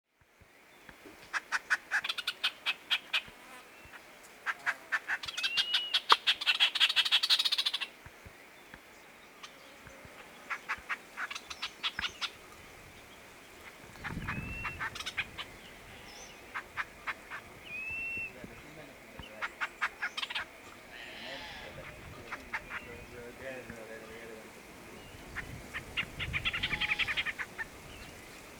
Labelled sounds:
Northern Brownbul (Phyllastrephus strepitans)
- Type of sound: call, song
- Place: Nchorora Spring, Lake Bogoria, Kenya
- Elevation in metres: 1000
- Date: 2018-11-03 10:20